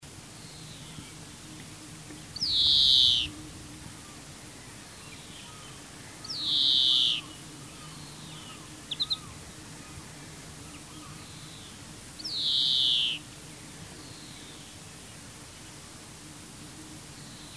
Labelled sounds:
European Greenfinch (Chloris chloris)
- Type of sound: song
- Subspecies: chloris
- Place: Hallands Väderö, Sweden
- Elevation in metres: 5
- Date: 2017-05-05 17:48
- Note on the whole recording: Perched 7 m up near top of leafless tree